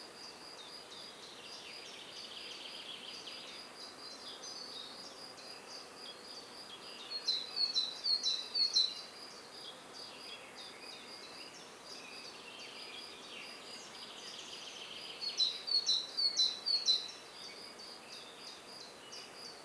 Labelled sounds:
Great Tit (Parus major)
- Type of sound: song
- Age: adult
- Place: Dubrava, Brescki rajon, Brest Region, Belarus
- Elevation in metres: 160
- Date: 2023-06-08 12:45